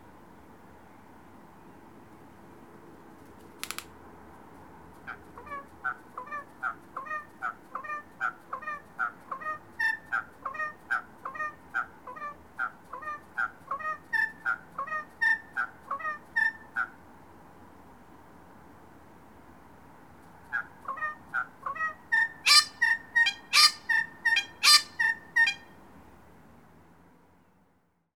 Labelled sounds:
Red Wattlebird (Anthochaera carunculata)
- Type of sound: song
- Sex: male
- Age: adult
- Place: Merri Creek Coburg near Bell Street Melbourne, Australia
- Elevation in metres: 50
- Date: 2019-11-05 05:00
- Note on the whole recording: The same Red Wattlebird a few days later, a better recording. Red Wattlebird is known as Yan-Guk in Woi wurrung, the language of the Traditional Owners of this part of Melbourne, the Wurundjeri people. Translation kindly provided by Wurundjeri Elder Auntie Gail Smith